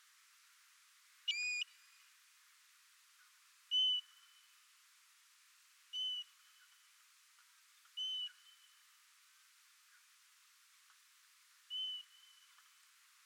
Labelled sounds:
European Golden Plover (Pluvialis apricaria)
- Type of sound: call
- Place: Arles, Bouches-du-Rhône, Provence-Alpes-Côte d'Azur, France
- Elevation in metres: 0
- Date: 2020-03-12 19:30
- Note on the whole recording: Enregistrement discuté et validé par plusieurs ornithos